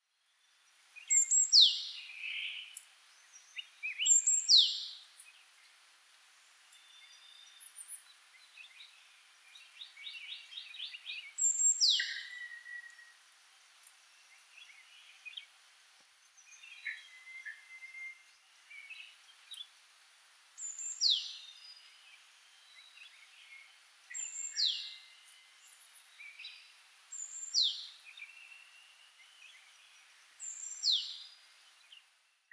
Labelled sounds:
Green-backed Tit (Parus monticolus)
- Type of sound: call
- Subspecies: yunnanensis
- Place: Phou Phamarn Rock View Point, Phou Hin Poun NPA, Khammouane, Laos
- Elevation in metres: 480
- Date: 2023-06-05 06:30